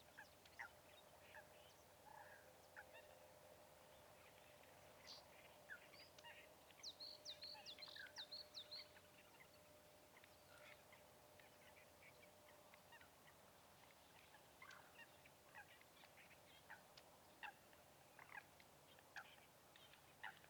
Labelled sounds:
Eurasian Coot (Fulica atra)
- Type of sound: call